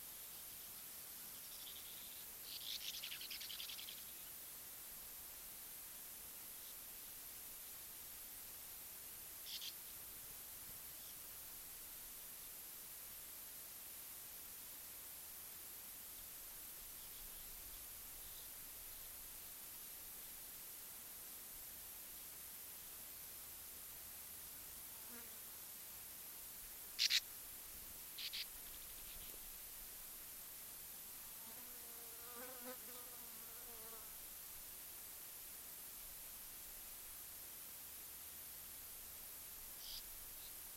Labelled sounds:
Sand Martin (Riparia riparia)